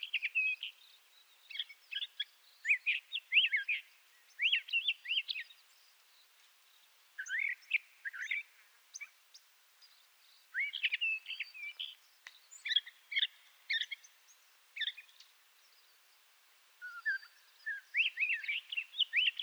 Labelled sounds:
Crissal Thrasher (Toxostoma crissale)
- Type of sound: song